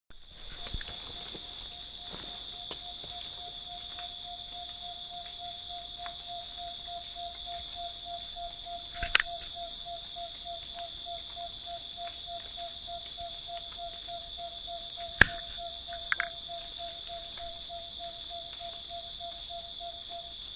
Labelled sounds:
Tawny-bellied Screech Owl (Megascops watsonii)
- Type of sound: song
- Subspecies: usta
- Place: Cocalinho, Mato Grosso, Brazil
- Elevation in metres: 220
- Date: 2014-04-01 20:30